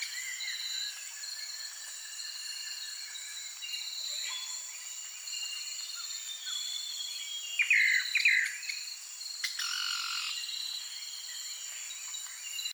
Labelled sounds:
Black-and-white Tody-Flycatcher (Poecilotriccus capitalis)